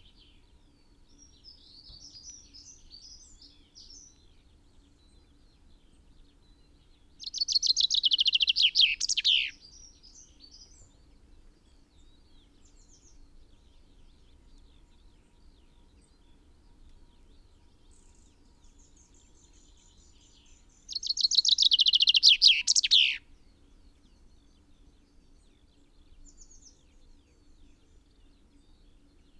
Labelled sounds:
Common Chaffinch (Fringilla coelebs)
- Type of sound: song